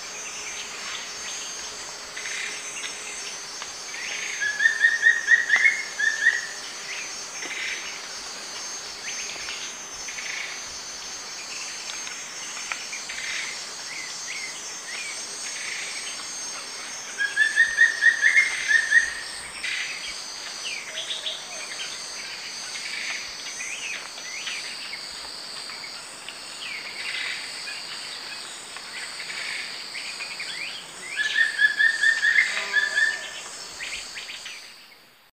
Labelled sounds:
Wing-barred Piprites (Piprites chloris)
- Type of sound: song